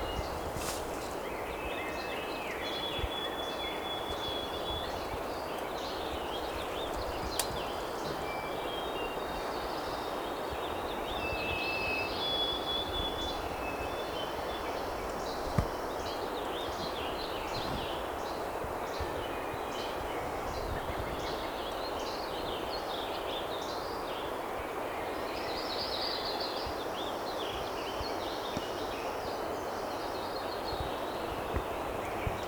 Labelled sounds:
White-throated Sparrow (Zonotrichia albicollis)
- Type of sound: song